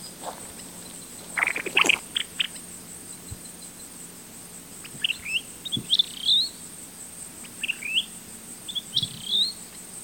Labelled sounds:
Four-banded Sandgrouse (Pterocles quadricinctus)
- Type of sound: flight call
- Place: Mole National Park, Ghana
- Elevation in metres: 150
- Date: 2021-11-01 17:30